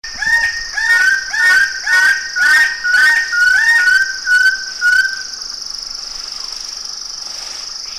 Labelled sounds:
Red Bird-of-paradise (Paradisaea rubra)
- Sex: male
- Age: adult
- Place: Waigeo Selatan, Raja Ampat Regency, West Papua, Indonesia
- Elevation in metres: 20
- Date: 2022-10-19 06:00